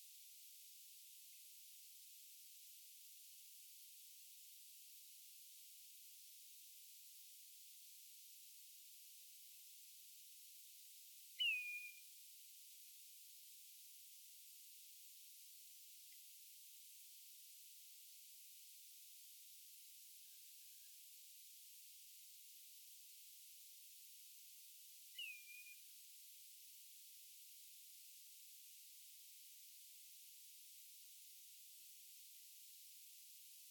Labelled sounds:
Grey Plover (Pluvialis squatarola)
- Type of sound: nocturnal flight call